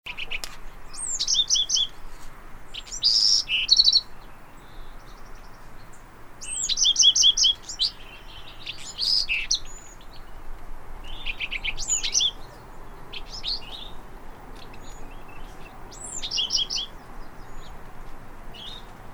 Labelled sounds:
Bewick's Wren (Thryomanes bewickii)
- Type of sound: call, song
- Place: Swan Lake, Victoria, Vancouver Island, BC, Canada
- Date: 2012-09-09 07:52